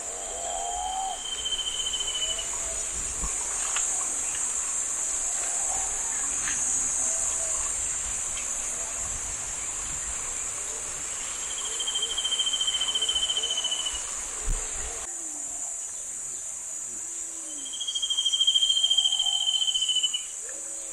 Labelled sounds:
Little Bronze Cuckoo (Chrysococcyx minutillus)
- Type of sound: call
- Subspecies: jungei
- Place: Tanahjampea island, Indonesia
- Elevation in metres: 90
- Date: 2014-10-07 10:00